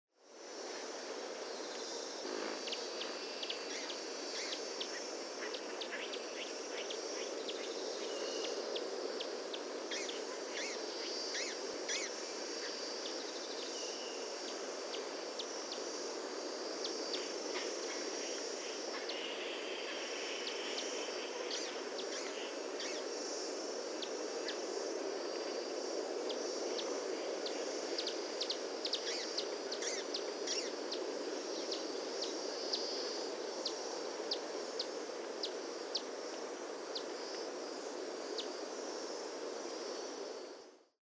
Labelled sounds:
Lucifer Sheartail (Calothorax lucifer)
- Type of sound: call
- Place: Laguna Meadows Trail, Big Bend National Park, Brewster Co., Texas, United States
- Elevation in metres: 2000
- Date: 2011-06-20 17:48
- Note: Blue-grey Gnatcatcher background